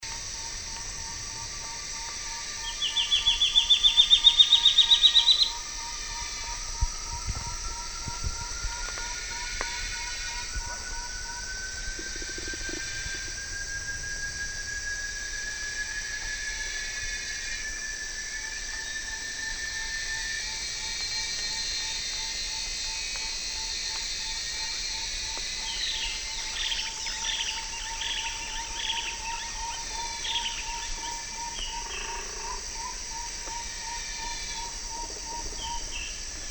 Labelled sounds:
Rufous Gnateater (Conopophaga lineata)
- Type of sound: song
- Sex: male
- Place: Sao Jose dos Campos, state of Sao Paulo, Brazil
- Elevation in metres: 700
- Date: 2013-02-17 07:00